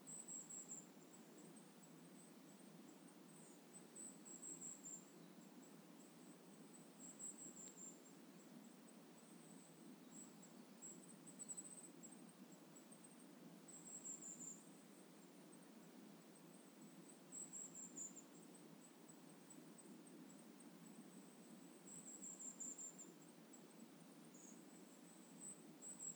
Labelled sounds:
Goldcrest (Regulus regulus)
- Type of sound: call